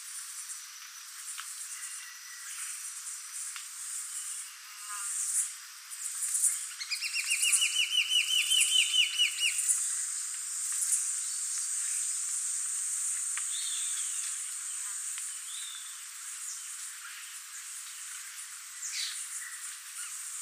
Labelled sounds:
Green-backed Becard (Pachyramphus viridis)